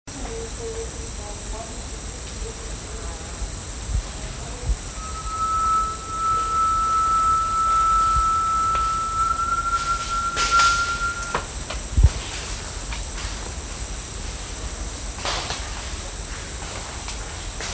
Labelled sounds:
Brazilian Tinamou (Crypturellus strigulosus)
- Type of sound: song
- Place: Heath River Wildlife Center, Rio Heath, La Paz, Bolivia
- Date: 2005-06-06 16:37
- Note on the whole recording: far our on pampas trail